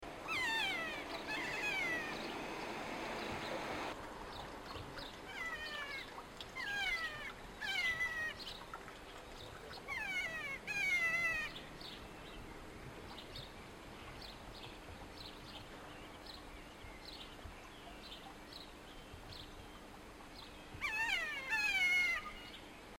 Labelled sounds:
Kea (Nestor notabilis)
- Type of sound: call
- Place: Franz Josef (near Franz Josef Glacier), Westland District, West Coast, New Zealand
- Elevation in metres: 140
- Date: 2014-09-27 16:30
- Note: Two birds calling from a tree beside a road. It was raining